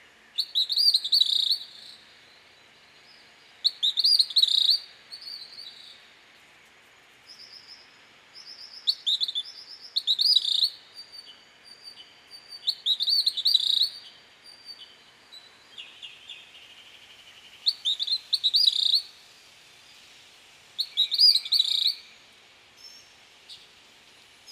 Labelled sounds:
Grey Kingbird (Tyrannus dominicensis)
- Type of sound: dawn song